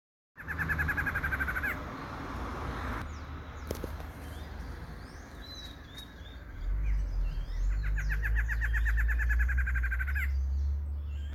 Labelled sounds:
Barred Antshrike (Thamnophilus doliatus)
- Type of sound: song
- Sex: male
- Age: adult
- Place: Burunga, Arraiján, Panamá, Panama
- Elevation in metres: 90
- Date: 2020-05-16 08:30